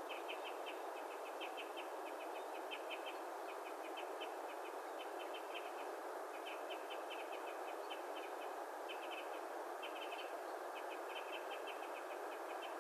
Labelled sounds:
Red Crossbill (Loxia curvirostra)
- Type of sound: call